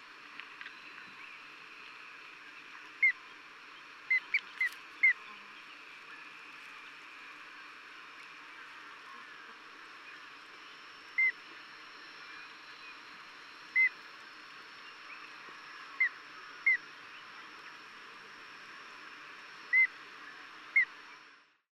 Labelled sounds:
Blue-breasted Bee-eater (Merops variegatus)